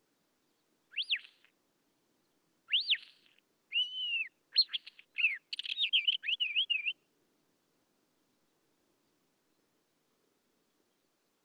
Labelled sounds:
Isabelline Wheatear (Oenanthe isabellina)